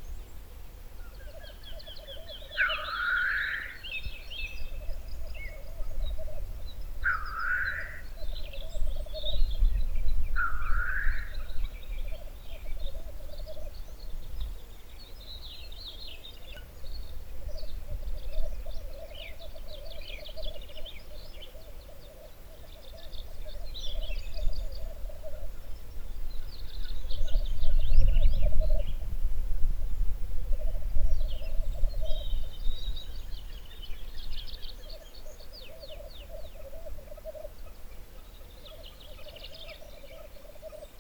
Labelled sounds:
Black Grouse (Lyrurus tetrix)